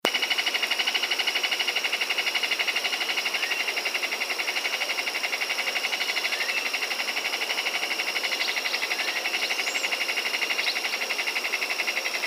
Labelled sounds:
Ringed Kingfisher (Megaceryle torquata)
- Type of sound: call
- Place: Alhandra, Alhandra, Paraíba, Brazil
- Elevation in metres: 10
- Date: 2013-09-15 08:30